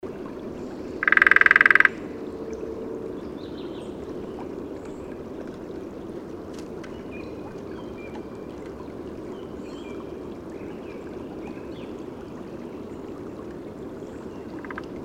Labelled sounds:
Lesser Spotted Woodpecker (Dryobates minor)
- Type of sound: drumming
- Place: El Baix Llobregat (near Abrera), Barcelona, Catalunya, Spain
- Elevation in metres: 90
- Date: 2018-01-03 09:00
- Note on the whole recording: Dendrocopos minor and D.major both species drumming on the same dead poplar trunk. D major (0:14; 0:20; 0:34; 0:50)